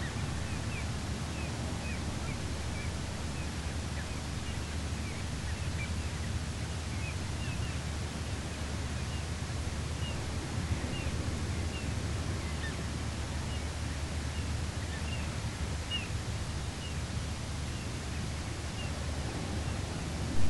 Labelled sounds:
Ruddy Turnstone (Arenaria interpres)
- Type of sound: nocturnal flight call